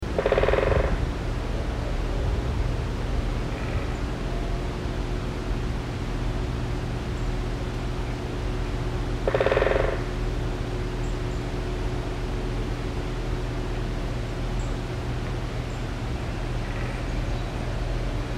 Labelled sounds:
Great Spotted Woodpecker (Dendrocopos major)
- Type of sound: drumming
- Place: Wilhelmshaven, Niedersachsen, Heppenser Groden, Rüstringer "Berg", Germany
- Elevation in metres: 5
- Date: 2015-03-09 18:02
- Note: smal deciduous wood, on branch of tall willow tree, another one can be heard in the background